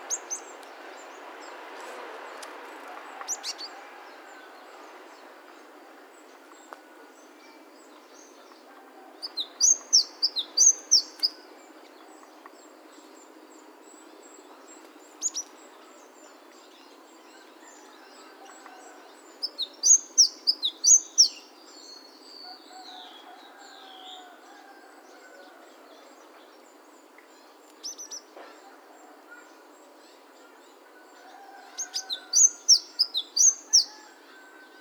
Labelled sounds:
Flame-breasted Sunbird (Cinnyris solaris)
- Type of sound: song